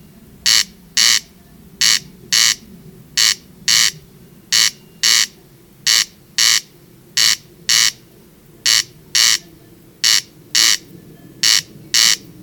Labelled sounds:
Corn Crake (Crex crex)
- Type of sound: song